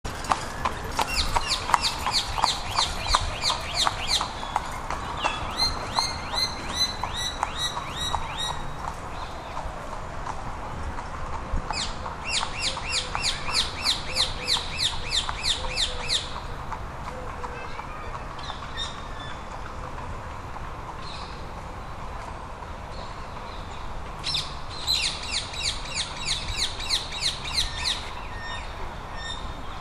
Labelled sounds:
Rose-ringed Parakeet (Psittacula krameri)
- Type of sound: call
- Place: parque de maría luisa, sevilla, andalucía, Spain
- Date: 2015-01-08